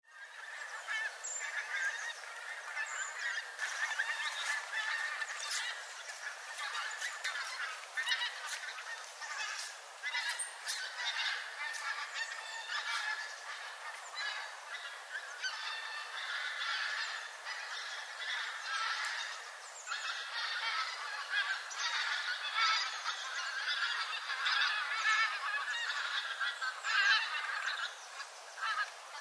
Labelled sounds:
Tundra Bean Goose (Anser serrirostris)
- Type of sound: flight call
- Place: Vogelbos, Meijendel, Wassenaar, ZH, Netherlands
- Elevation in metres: 10
- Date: 2012-01-10 10:25
- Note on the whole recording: A flight of ca 150 migrating north. [52.127, 4.331]